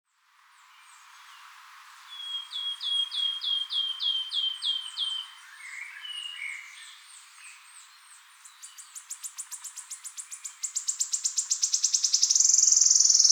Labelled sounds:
Wood Warbler (Phylloscopus sibilatrix)
- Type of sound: song
- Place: Cilgwyn, Carmarthenshire, Wales, United Kingdom
- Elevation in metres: 80
- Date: 2018-06-06 16:45